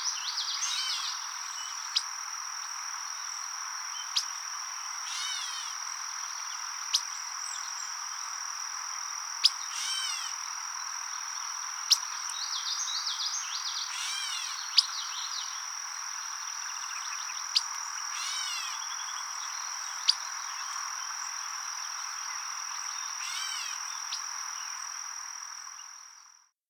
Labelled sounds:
Willow Flycatcher (Empidonax traillii)
- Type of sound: call